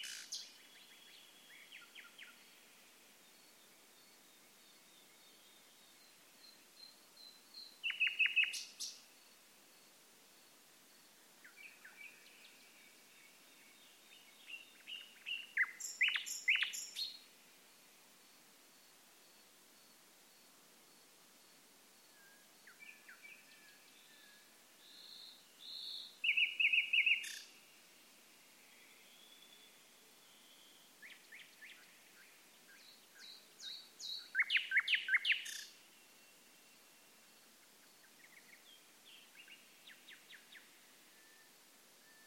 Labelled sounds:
Common Nightingale (Luscinia megarhynchos)
- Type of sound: song